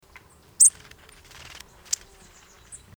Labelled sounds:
Scarlet-bellied Mountain Tanager (Anisognathus igniventris)
- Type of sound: call
- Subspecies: erythrotus
- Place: Yanacocha reserve, Pichincha, Ecuador
- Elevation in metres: 3300
- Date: 2010-07-05 11:00
- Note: two call types, the second in flight